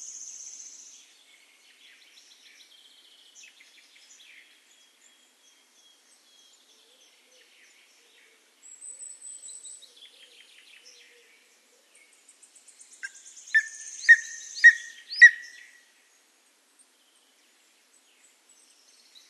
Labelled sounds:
Greater Spotted Eagle (Clanga clanga)
- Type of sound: call